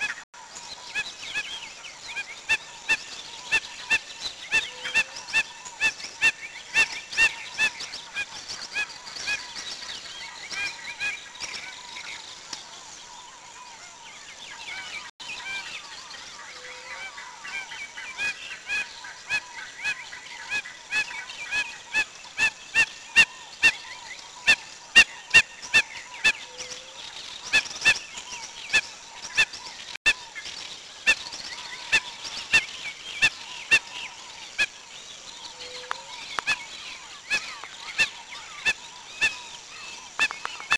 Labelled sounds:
Double-striped Thick-knee (Burhinus bistriatus)
- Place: Hato El Cedral, Edo. Apure, Venezuela
- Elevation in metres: 100
- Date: 2011-03-20